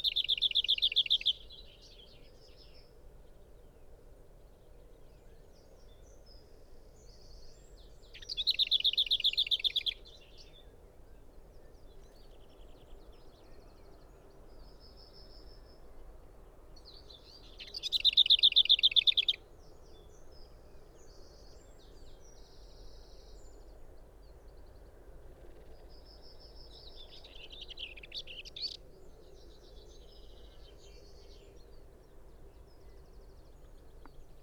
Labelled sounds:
Lesser Whitethroat (Curruca curruca)